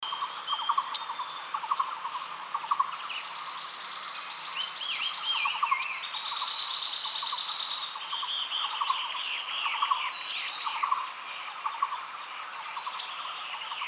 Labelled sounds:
Black-throated Sunbird (Aethopyga saturata)
- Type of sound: call
- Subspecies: johnsi
- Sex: male
- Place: Ta Nung Valley, Da Lat, Vietnam
- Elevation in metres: 1200
- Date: 2014-03-07 07:52